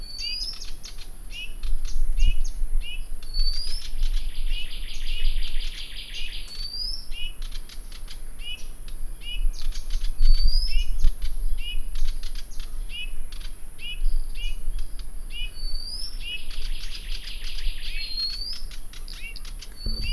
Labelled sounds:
Rubeho Akalat (Sheppardia aurantiithorax)
- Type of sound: call
- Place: Ukaguru Mts., Tanzania
- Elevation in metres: 950
- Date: 2015-11-19 10:00
- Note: Both the rattling and the brief rising call are the Akalat. There is a Evergreen Forest Warbler calling a few times in the background of this recording as well